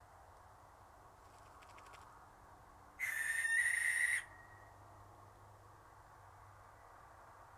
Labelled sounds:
Western Barn Owl (Tyto alba)
- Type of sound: call
- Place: near Hessay, York, England, United Kingdom
- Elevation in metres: 20
- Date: 2020-11-19 23:30
- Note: call perched